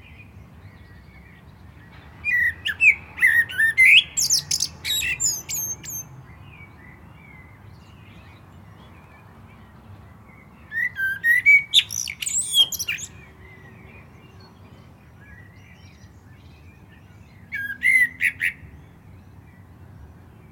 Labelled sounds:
Common Blackbird (Turdus merula)
- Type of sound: song